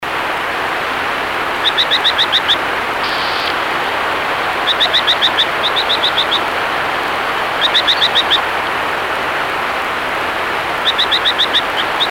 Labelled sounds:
Vilcabamba Tapaculo (Scytalopus urubambae)
- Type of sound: call
- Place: Cusco: above Ohuro, Peru